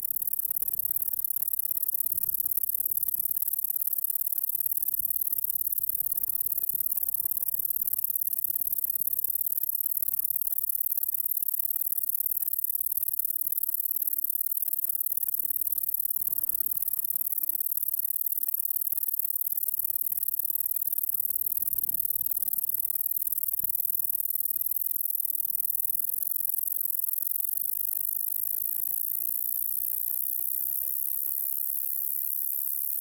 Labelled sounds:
Large Saw-tailed Bush-cricket (Polysarcus denticauda)
- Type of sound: calling song